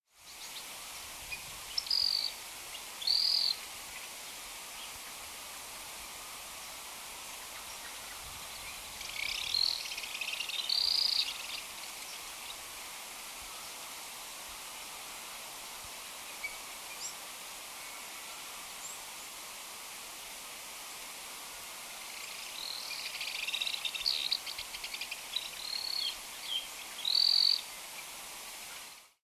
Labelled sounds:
Yellow-billed Tit-Tyrant (Anairetes flavirostris)